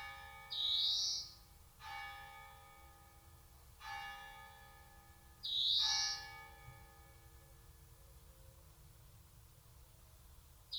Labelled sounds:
European Greenfinch (Chloris chloris)
- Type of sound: song